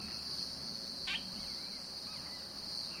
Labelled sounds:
Variable Oriole (Icterus pyrrhopterus)
- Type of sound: call
- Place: Sendero Macuco, Parque Nacional Iguazú, Misiones, Argentina
- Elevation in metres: 190
- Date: 2017-10-30 16:00